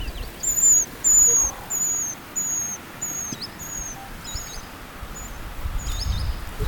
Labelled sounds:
Green Sandpiper (Tringa ochropus)
- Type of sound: alarm call
- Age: adult, nestling
- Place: Nousiainen, Southwest Finland, Finland
- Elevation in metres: 40
- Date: 2021-06-13 18:39
- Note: One chick alarming on the ground, while its parent is flying calling above. Recorded using Audiomoth